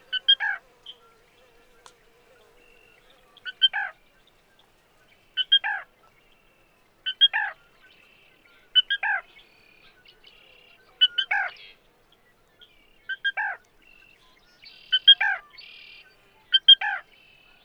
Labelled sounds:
Black Rail (Laterallus jamaicensis)
- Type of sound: song